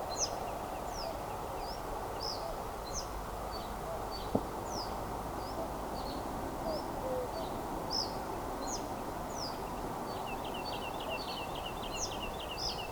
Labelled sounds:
Common Reed Bunting (Emberiza schoeniclus)
- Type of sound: song